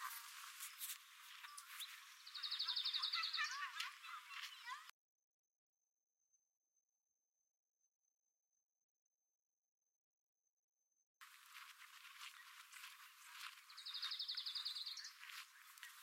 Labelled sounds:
Orange-crowned Warbler (Leiothlypis celata)
- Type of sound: song
- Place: Torrey Pines State Reserve, upper trails, San Diego, California, United States
- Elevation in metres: 100
- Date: 2019-04-20 11:00
- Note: Recording amplified, cropped, and filtered for low-frequency Bird was perched in pine tree repeating this song sporadically